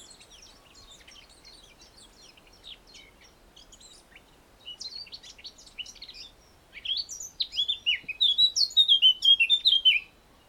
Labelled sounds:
Eurasian Blackcap (Sylvia atricapilla)
- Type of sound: song